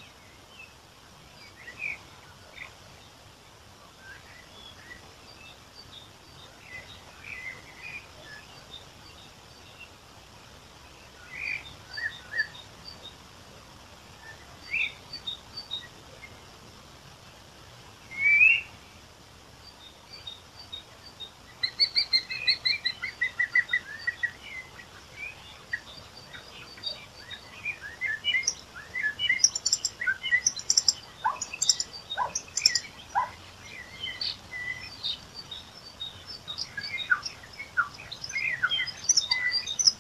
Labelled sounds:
Common Starling (Sturnus vulgaris)
- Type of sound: song